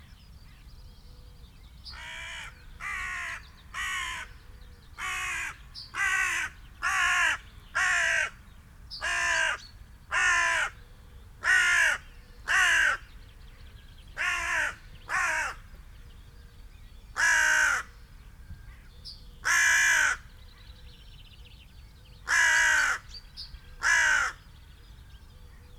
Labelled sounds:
Carrion Crow (Corvus corone)
- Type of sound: call, flight call
- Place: Ryedale District (near Helperthorpe), North Yorkshire, England, United Kingdom
- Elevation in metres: 80
- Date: 2016-04-06 15:36
- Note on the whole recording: Crow calls ... not filtered ... parabolic ...windy ... background noise